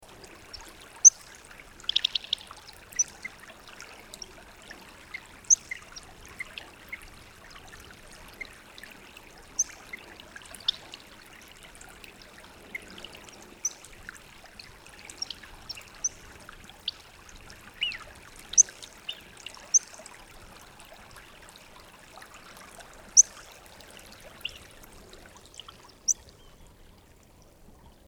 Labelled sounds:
White-browed Ground Tyrant (Muscisaxicola albilora)
- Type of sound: call
- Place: Embalse El Yeso, Chile
- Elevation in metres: 2700
- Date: 2012-11-06 11:00
- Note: natural vocalizations; various calls from one of two birds performing a wing-lift display on a large boulder along a stream through boggy terrain above treeline